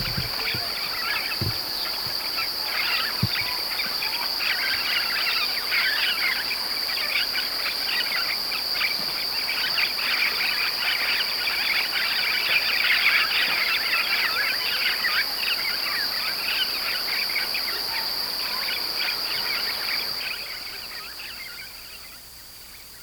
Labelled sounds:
Scaly-naped Amazon (Amazona mercenarius)
- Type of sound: flight call